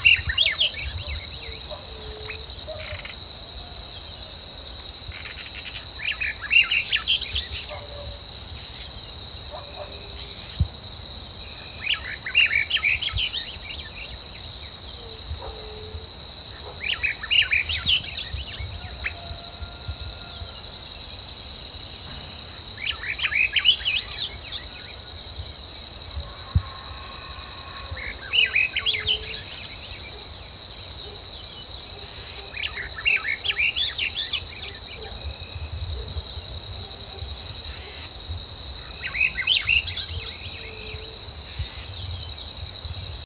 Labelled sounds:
Swainson's Thrush (Catharus ustulatus)